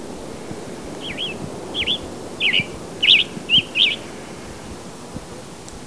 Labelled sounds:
Western Tanager (Piranga ludoviciana)
- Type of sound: song
- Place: Temple Canyon Park, Canon City, Colorado, United States
- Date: 1991-06-26